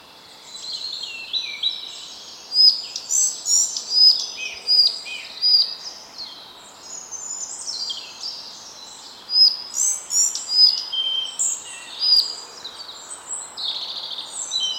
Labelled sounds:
Collared Flycatcher (Ficedula albicollis)
- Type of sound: call, song
- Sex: male
- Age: adult
- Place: Arrondissement de Mulhouse (near Leymen), Haut-Rhin, Grand Est, France
- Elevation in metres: 480
- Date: 2023-05-26 08:30
- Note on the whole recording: 2cy male, vagrant here